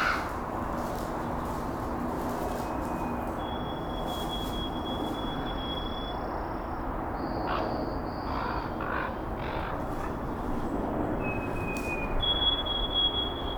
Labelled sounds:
White-throated Sparrow (Zonotrichia albicollis)
- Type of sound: song